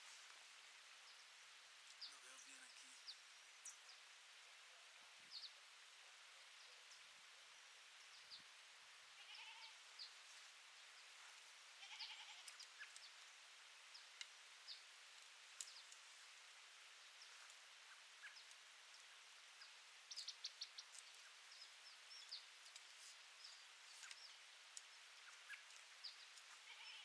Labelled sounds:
White-throated Tyrannulet (Mecocerculus leucophrys)
- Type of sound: call